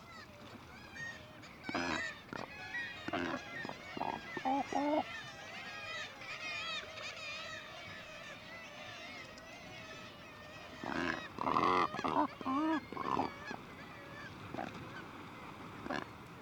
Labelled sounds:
European Shag (Gulosus aristotelis)
- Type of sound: call